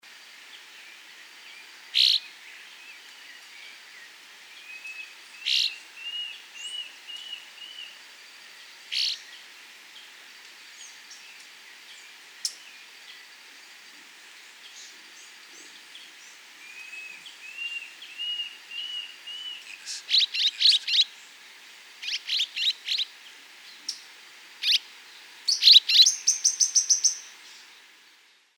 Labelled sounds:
Southern Rough-winged Swallow (Stelgidopteryx ruficollis)
- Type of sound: call, song
- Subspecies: ruficollis
- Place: Perequê - Angra dos Reis - RJ, Brazil
- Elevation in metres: 50
- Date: 2001-10-25 10:58
- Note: Scrubby secondary growth beside Rio Mambucaba. Calls of a bird perched in a bare tree, followed by the song of the same or another bird on landing on the same perch